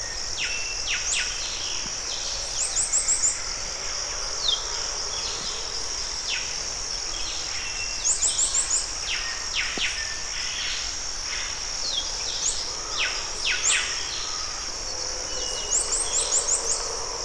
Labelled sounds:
Rufous-breasted Hermit (Glaucis hirsutus)
- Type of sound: song
- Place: La Mision Limestone hills, Falcon 50 -, Venezuela
- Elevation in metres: 300
- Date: 1997-02-01 07:00